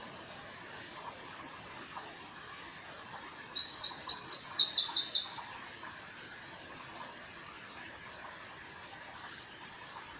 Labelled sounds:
Dull-mantled Antbird (Sipia laemosticta)
- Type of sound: song